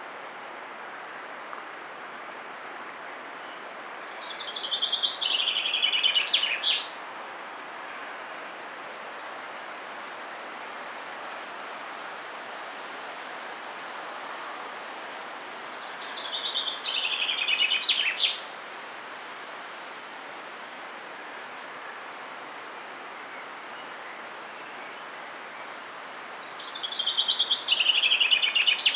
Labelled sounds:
Common Chaffinch (Fringilla coelebs)
- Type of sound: song